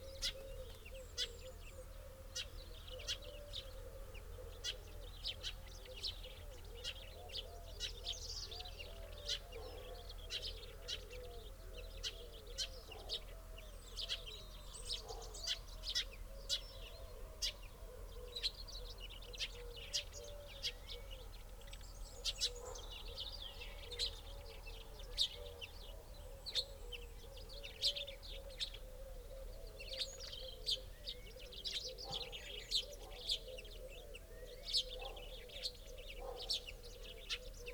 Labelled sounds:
Eurasian Tree Sparrow (Passer montanus)
- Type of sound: call